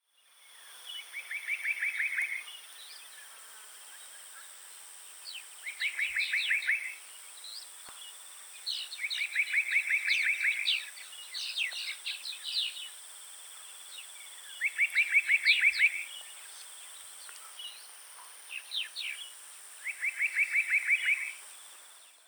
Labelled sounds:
Spot-breasted Parrotbill (Paradoxornis guttaticollis)
- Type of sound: song
- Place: Muang Nan Highlands (Buffalo farm area), Luang Prabang, Laos
- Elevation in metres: 1700
- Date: 2022-05-01 09:00